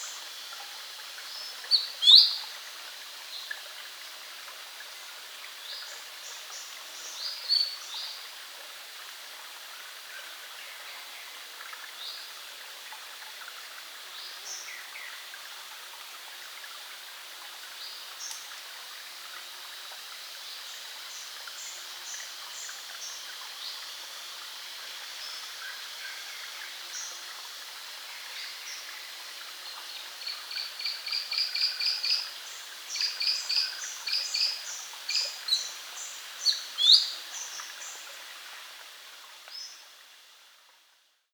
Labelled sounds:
Yellow-throated Leafbird (Chloropsis palawanensis)
- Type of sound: song